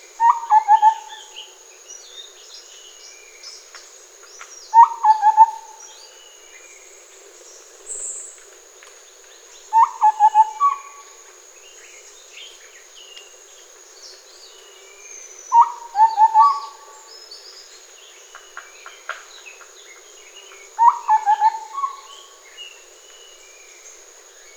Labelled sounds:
Indian Scimitar Babbler (Pomatorhinus horsfieldii)
- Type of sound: call